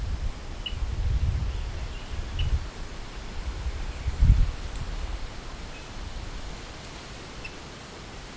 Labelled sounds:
Small-billed Elaenia (Elaenia parvirostris)
- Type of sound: call
- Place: Estrada do Balneário, PARNA Lagoa do Peixe, Mostardas, Rio Grande do Sul, Brazil
- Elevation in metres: 0
- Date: 2013-10-24 16:00